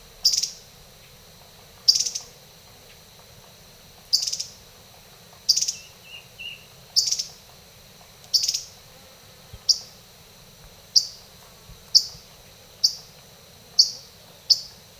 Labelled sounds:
Grey-bellied Tesia (Tesia cyaniventer)
- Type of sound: alarm call, call
- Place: 德孚自然保护区(DoFu Natural Reserve), Baise, Guangxi, China
- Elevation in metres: 1200
- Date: 2022-08-04 08:10